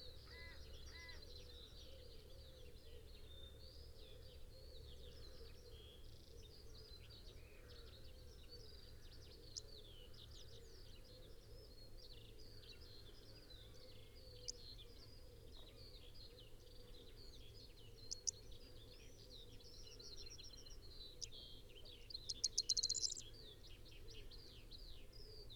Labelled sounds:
Corn Bunting (Emberiza calandra)